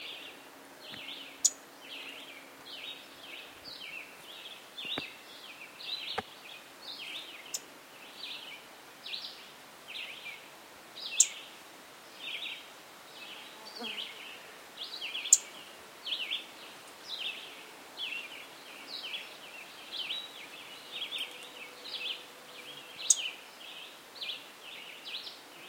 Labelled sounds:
Black-throated Green Warbler (Setophaga virens)
- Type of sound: call
- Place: Algonquin Highlands, Haliburton County, Ontario, Canada
- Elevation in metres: 380
- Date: 2015-07-15 15:30
- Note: Calling from dense deciduous succession forest along skidoo trail